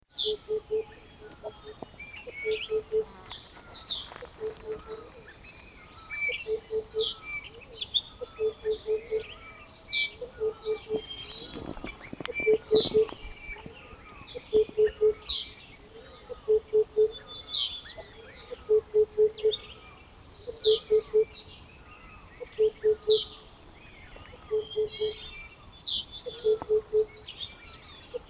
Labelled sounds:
Himalayan Cuckoo (Cuculus saturatus)
- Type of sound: call, song
- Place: Lava, Darjeeling, West Bengal, India
- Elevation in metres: 2000
- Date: 2016-05-22 08:02